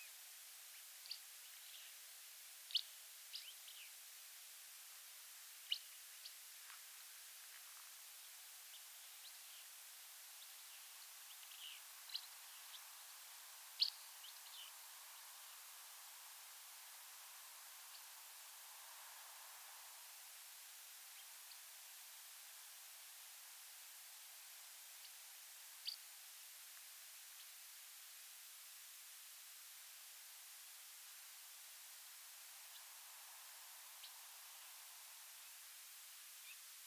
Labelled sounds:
Willow Flycatcher (Empidonax traillii)